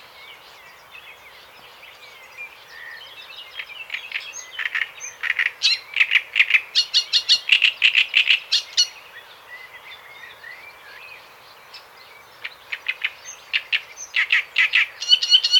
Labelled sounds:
Great Reed Warbler (Acrocephalus arundinaceus)
- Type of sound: song